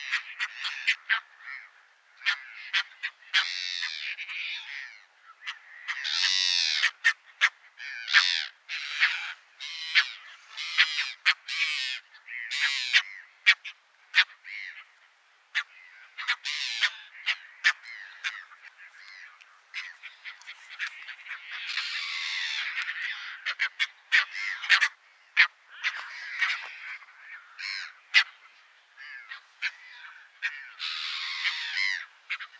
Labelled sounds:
Caspian Tern (Hydroprogne caspia)